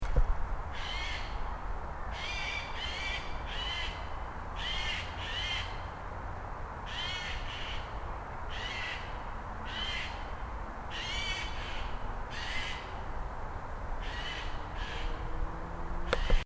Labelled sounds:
Eurasian Jay (Garrulus glandarius)
- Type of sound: call
- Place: Great Britain, Oxfordshire, England, United Kingdom
- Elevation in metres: 80
- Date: 2019-11-10 11:30
- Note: Calls from birds in mixed woodland